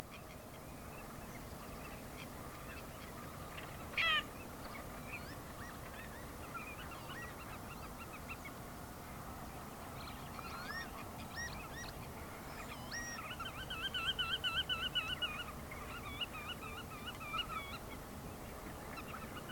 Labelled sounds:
Black-tailed Godwit (Limosa limosa)
- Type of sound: call
- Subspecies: limosa
- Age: adult
- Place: Amsterdam, Government of Amsterdam, North Holland, Netherlands
- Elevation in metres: 0
- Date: 2024-03-06 16:00
- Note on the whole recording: Large stopover group. +/-120 Birds. Up to 10 Islandica mixed in